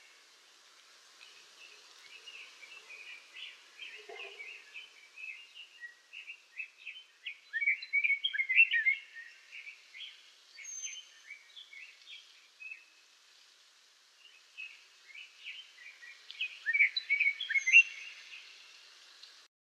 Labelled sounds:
Scott's Oriole (Icterus parisorum)
- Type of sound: song